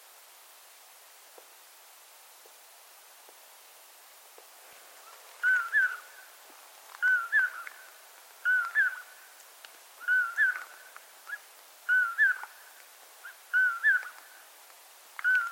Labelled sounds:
Common Poorwill (Phalaenoptilus nuttallii)
- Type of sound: song